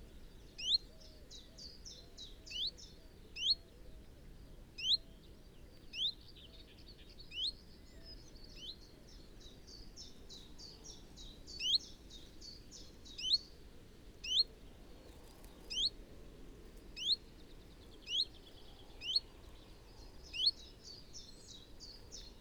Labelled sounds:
Common Chiffchaff (Phylloscopus collybita)